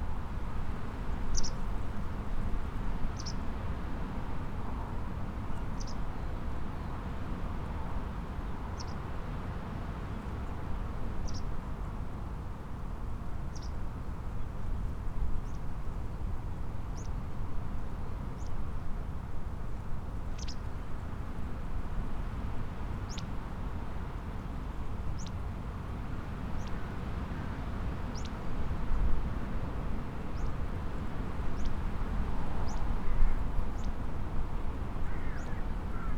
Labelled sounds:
White Wagtail (Motacilla alba)